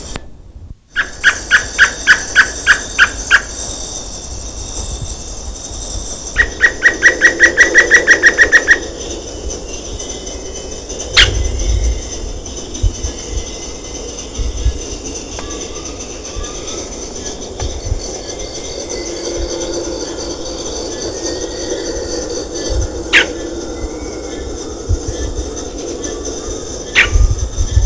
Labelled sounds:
Bamboo Foliage-gleaner (Anabazenops dorsalis)
- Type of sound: call
- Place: Pantiacolla Lodge, Manu, Madre de Dios, Peru
- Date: 2001-10-10
- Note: song and calls in response to pbk of Autodors03. Habitat: Evergreen lowland forest, Terra firme forest. Ref: PC12B650